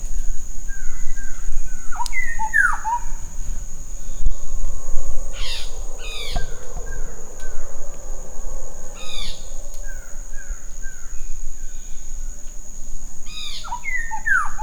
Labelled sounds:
Black-bellied Wren (Pheugopedius fasciatoventris)
- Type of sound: song
- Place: NW of Yaviza, Darién Province, Panama
- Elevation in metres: 20
- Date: 2019-02-13 10:29